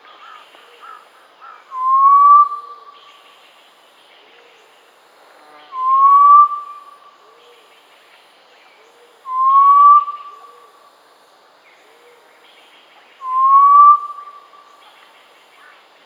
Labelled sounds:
Hill Partridge (Arborophila torqueola)
- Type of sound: song